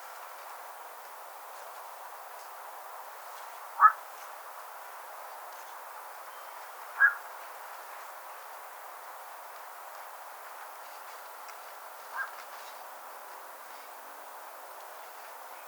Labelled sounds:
Black-crowned Night Heron (Nycticorax nycticorax)
- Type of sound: call, nocturnal flight call
- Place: Ida Gerhard, Netherlands
- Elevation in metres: 10
- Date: 2020-04-20 23:08